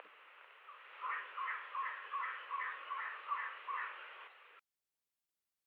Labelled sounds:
Elegant Trogon (Trogon elegans)
- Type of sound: call
- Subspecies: canescens
- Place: San Simon, Cochise County, Arizona, United States
- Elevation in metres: 1600
- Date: 2019-08-17 06:05